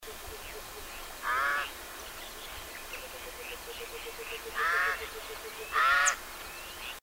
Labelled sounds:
Pied Crow (Corvus albus)
- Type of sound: call
- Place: Isalo National Park, Isalo, Madagascar
- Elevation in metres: 800
- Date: 2013-11-09 07:00